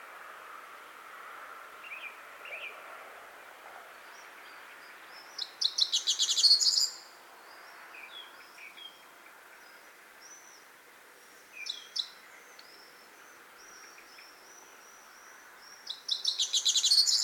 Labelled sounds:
Corn Bunting (Emberiza calandra)
- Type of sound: song